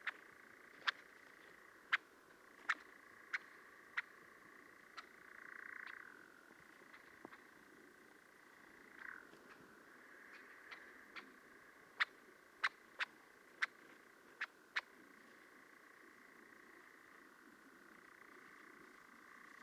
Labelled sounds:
European Nightjar (Caprimulgus europaeus)